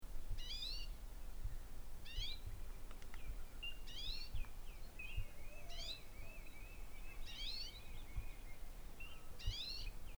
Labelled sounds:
Common Redpoll (Acanthis flammea)
- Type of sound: call
- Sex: male
- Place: Burravoe Rd End (near Brae), Shetland Islands, Scotland, United Kingdom
- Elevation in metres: 20
- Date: 2021-04-23 06:00
- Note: High-pitched calls from bird in area of mixed woodland; this bird resembled flammea but note that cabaret is also present at this site